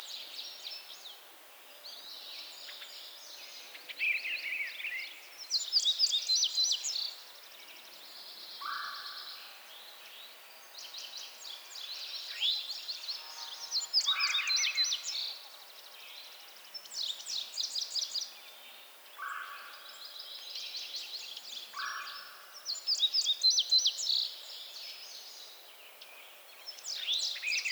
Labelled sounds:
Indigo Bunting (Passerina cyanea)
- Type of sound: call
- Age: adult
- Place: GWNF, Road 374, Shenandoah County, Virginia, United States
- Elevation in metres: 650
- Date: 2023-05-15 10:29